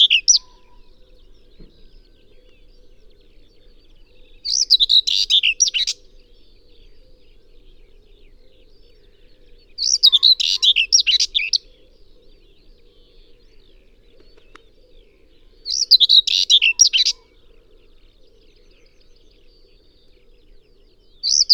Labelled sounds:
Common Whitethroat (Curruca communis)
- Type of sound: song